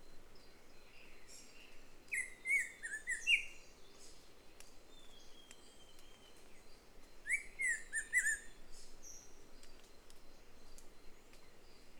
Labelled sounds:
Black-throated Grosbeak (Saltator fuliginosus)
- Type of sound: song
- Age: adult
- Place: RPPN Serra Bonita, Camacan-BA, Bahia, Brazil
- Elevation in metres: 800
- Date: 2020-09-03 7:23